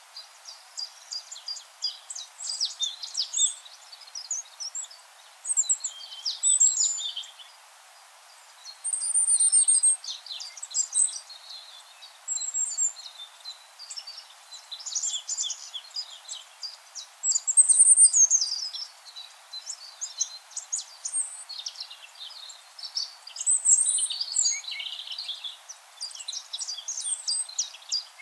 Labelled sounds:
European Robin (Erithacus rubecula)